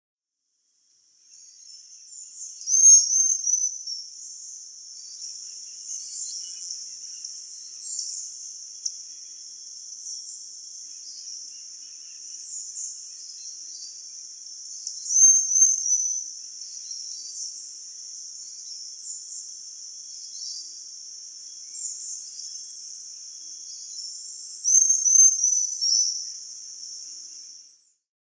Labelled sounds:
Buff-banded Tyrannulet (Mecocerculus hellmayri)
- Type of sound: call
- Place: Calilegua NP, Jujuy, Argentina
- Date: 2013-10-20 11:00